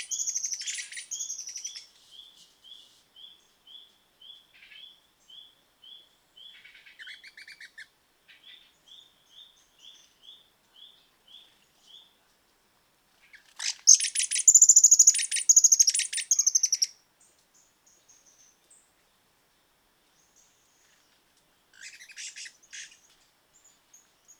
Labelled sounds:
Roraiman Flycatcher (Myiophobus roraimae)